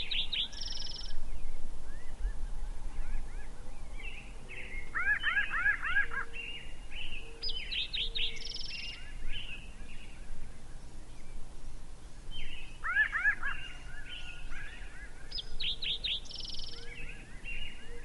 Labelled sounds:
Pinyon Jay (Gymnorhinus cyanocephalus)
- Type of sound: song